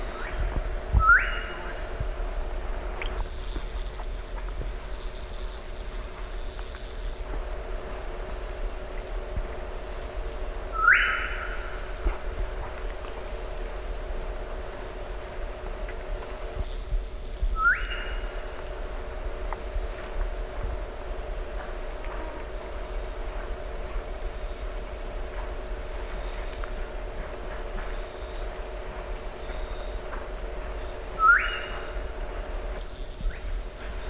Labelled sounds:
Pale-browed Tinamou (Crypturellus transfasciatus)
- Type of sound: Song
- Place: Jorupe Reserve, east of Macara, Loja, Ecuador
- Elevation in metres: 600
- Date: 1996-11-18
- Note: Another Pale-browed Tinamou in background